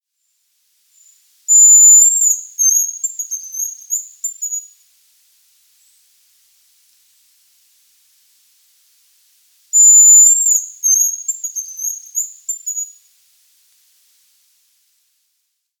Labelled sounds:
Hazel Grouse (Tetrastes bonasia)
- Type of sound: song
- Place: Levanger, Levanger, Nord-Trøndelag, Norway
- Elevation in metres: 20
- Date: 2015-10-18 14:30